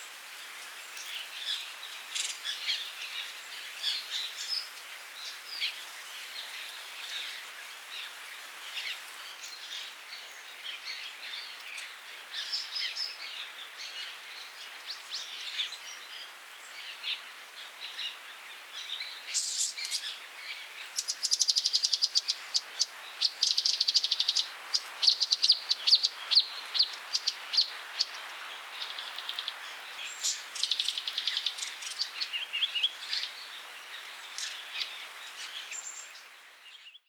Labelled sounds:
White-tailed Nuthatch (Sitta himalayensis)